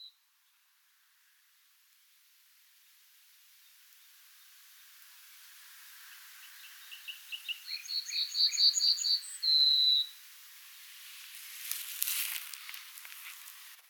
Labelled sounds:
Pine Bunting (Emberiza leucocephalos)
- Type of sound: song